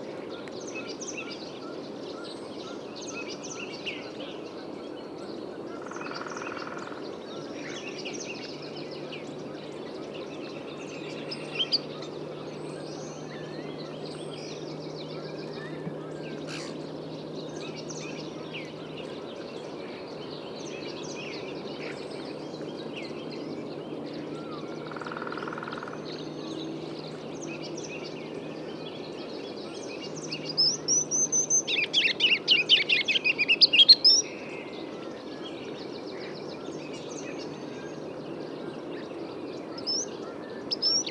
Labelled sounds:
Ruby-crowned Kinglet (Corthylio calendula)